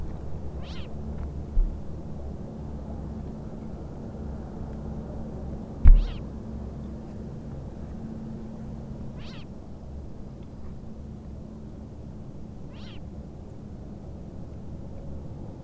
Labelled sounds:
Mourning Sierra Finch (Rhopospina fruticeti)
- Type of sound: song
- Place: Putre, CH, Chile
- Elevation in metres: 3550
- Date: 2005-12-09 06:50
- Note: track T602. Habitat: edge of fields in scrub above village. Weather: Clear, sunny. Perch height: 1m. Distance to observer: 12m. Id-ed by: Sight. Sex of main vocalizer: M. Number vocalizing: 1